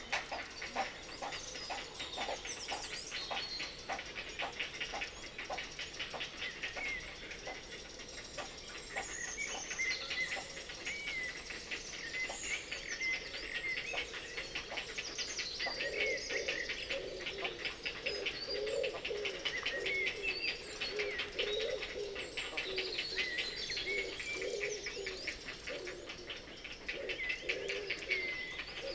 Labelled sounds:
Grey Heron (Ardea cinerea)